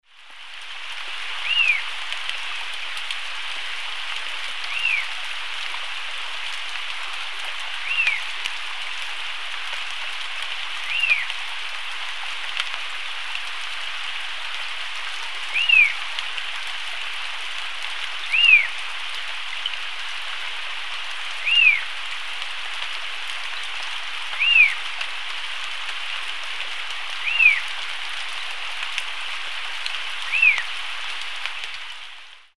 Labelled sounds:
Ocellated Tapaculo (Acropternis orthonyx)
- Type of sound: song
- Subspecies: infuscatus
- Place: Reserva Numbala, Palanda, Zamora Chinchipe, Ecuador
- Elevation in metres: 2900
- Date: 2021-05-30 07:30